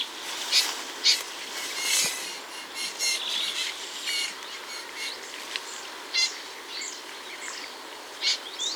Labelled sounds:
Eurasian Reed Warbler (Acrocephalus scirpaceus)
- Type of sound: begging call
- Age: juvenile
- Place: Les Bréviaires, Yvelines, Île-de-France, France
- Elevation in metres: 170
- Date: 2019-08-03 06:30